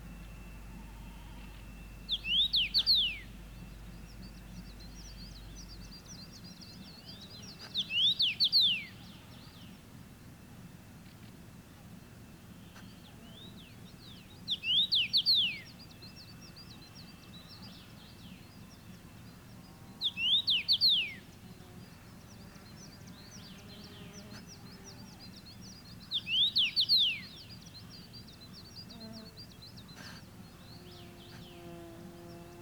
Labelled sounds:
Common Rosefinch (Carpodacus erythrinus)
- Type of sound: song